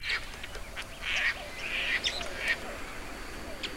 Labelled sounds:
Caspian Tern (Hydroprogne caspia)
- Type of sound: call
- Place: Manzanillo Airport Marshes, Colima, Mexico
- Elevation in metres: 0
- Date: 2002-03-27 17:00
- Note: ID certainty 100%. (Archiv. tape 143 side A track 6 seq. A)